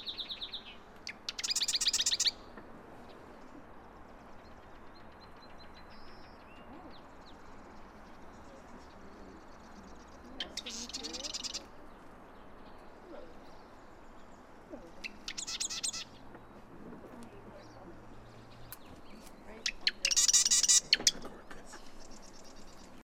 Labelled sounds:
Marsh Wren (Cistothorus palustris)
- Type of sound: song